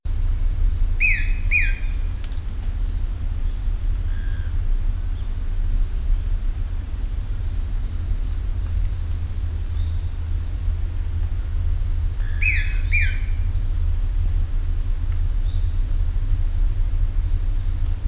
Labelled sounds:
Brownish Twistwing (Cnipodectes subbrunneus)
- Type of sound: song
- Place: Pipeline Road, Soberania National Park, Panama
- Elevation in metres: 70
- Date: 2017-06-01 09:41
- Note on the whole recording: An alternate song for this species, with one or two elements. Songs at 0:00, 0:11, 0:22, 0:33, 0:55, 1:14, 1:28, 1:42, 1:56, 2:11, 2:25, 2:39. I deleted some time between songs 1, 2, and 3, but did not delete any time between songs 4 and 12 here